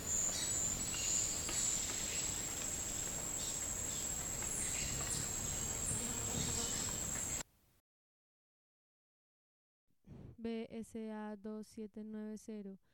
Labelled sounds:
Red-legged Honeycreeper (Cyanerpes cyaneus)